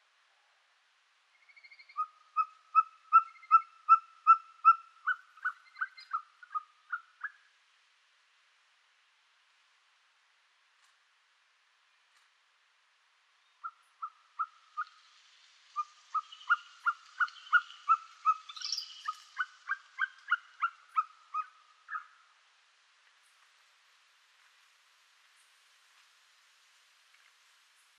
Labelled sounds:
Ferruginous Pygmy Owl (Glaucidium brasilianum)